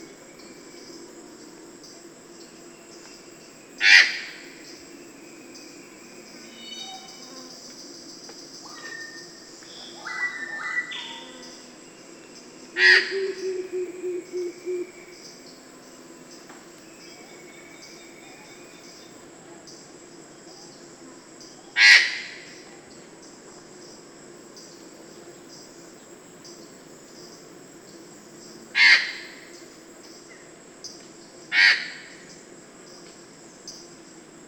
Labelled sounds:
Eclectus Parrot (Eclectus roratus)
- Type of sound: call